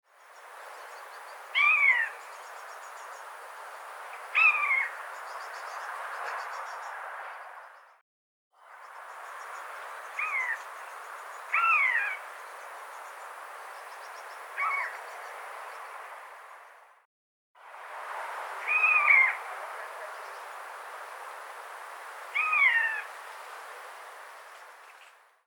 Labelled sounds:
Eurasian Jay (Garrulus glandarius)
- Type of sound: call, imitation
- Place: Mława (near Mlawa), Mława County, Masovian Voivodeship, Poland
- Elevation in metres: 140
- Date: 2015-07-24 17:00